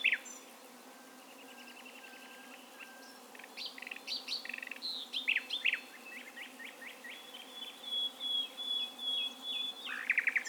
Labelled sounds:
Common Nightingale (Luscinia megarhynchos)
- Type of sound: song